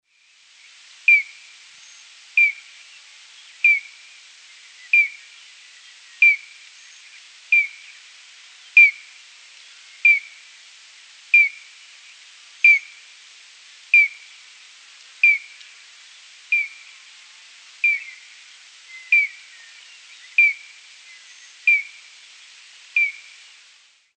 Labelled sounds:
Collared Crescentchest (Melanopareia torquata)
- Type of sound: song
- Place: Chapada dos Guimaraes, Mato Grosso, Brazil
- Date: 1997-10-04